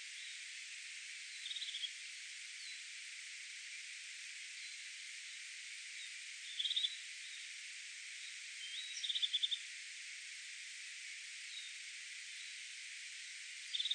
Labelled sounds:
European Crested Tit (Lophophanes cristatus)
- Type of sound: call